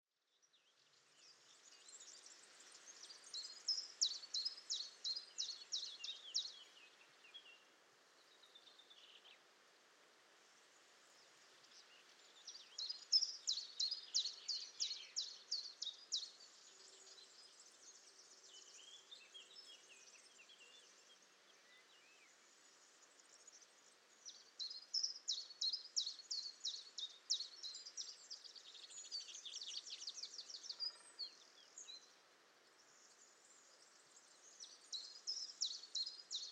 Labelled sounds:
Common Chiffchaff (Phylloscopus collybita)
- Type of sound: song
- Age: adult
- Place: Lumbier, Navarre, Navarre, Spain
- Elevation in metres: 460
- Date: 2022-04-13 12:00